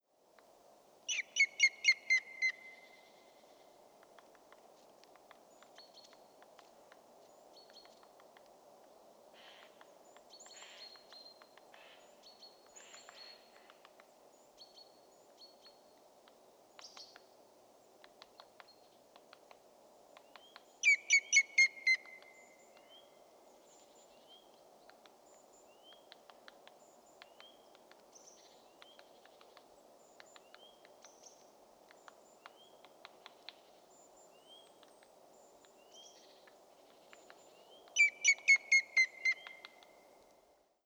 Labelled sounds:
Grey-headed Woodpecker (Picus canus)
- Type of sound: song
- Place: Häggnäs, Vindeln Municipality, Västerbottens län, Sweden
- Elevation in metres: 130
- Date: 2019-02-19 09:30